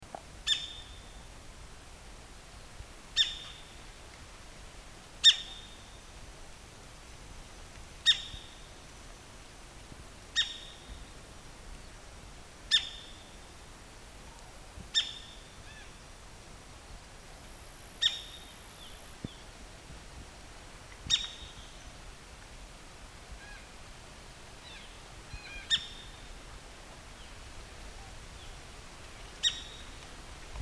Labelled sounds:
Laced Woodpecker (Picus vittatus)
- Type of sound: call
- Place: Andong Bor Community Forest, Oddar Meanchey Province, Cambodia
- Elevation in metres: 65
- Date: 2010-11-05 06:30